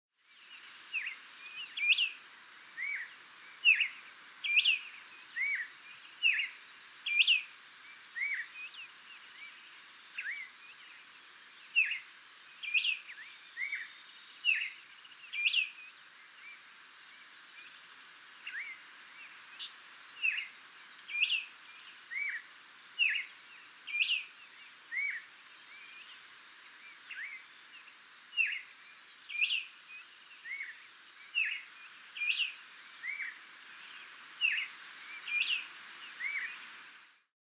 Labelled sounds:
Red-crested Cardinal (Paroaria coronata)